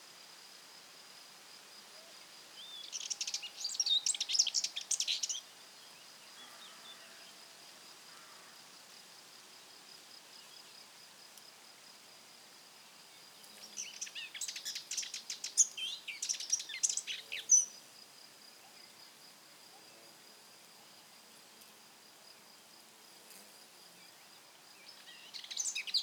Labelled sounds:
Eastern Subalpine Warbler (Curruca cantillans)